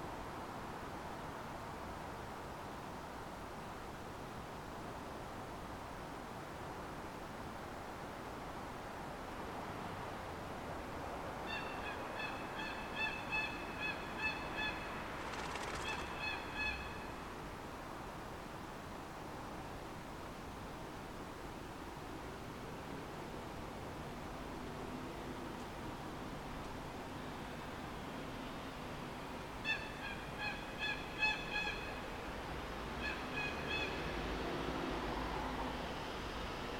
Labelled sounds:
Eurasian Coot (Fulica atra)
- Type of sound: nocturnal flight call